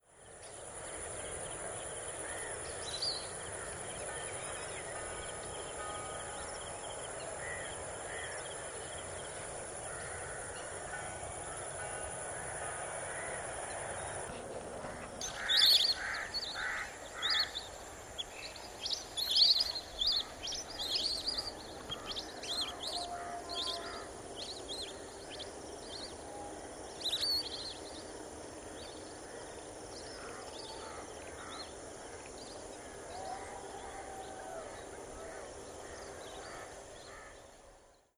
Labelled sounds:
Lesser Whistling Duck (Dendrocygna javanica)
- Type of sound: flight call
- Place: Kalady, Ernakulam, Kerala, India
- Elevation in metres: 10
- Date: 2015-08-29 18:00
- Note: several birds taking off